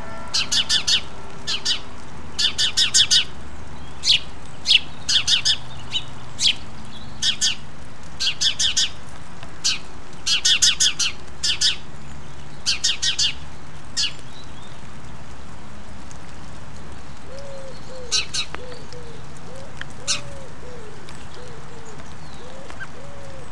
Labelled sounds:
House Sparrow (Passer domesticus)
- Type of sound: call